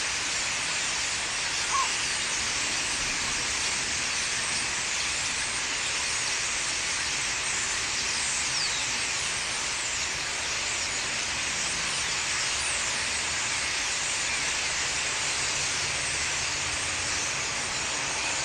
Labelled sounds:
Common Starling (Sturnus vulgaris)
- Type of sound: call
- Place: Bernissart, Hainaut, Wallonie, Belgium
- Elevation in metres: 20
- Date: 2020-11-16 17:00
- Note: Flock of around 50,000 at 50mt to the roost in a reed bed. Gull Sp 0:01 Recording equipment: Telinga pro 5 Mixpre 3 Not edited